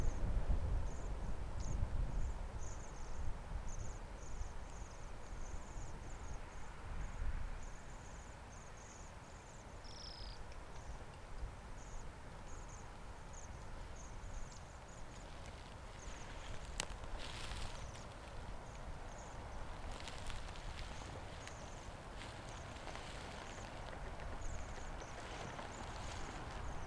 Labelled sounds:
Bohemian Waxwing (Bombycilla garrulus)
- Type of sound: call, song
- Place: Bellview Cutacross Rd at Teton Creek, Teton County, Montana, United States
- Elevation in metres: 1500
- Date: 2015-03-20 11:51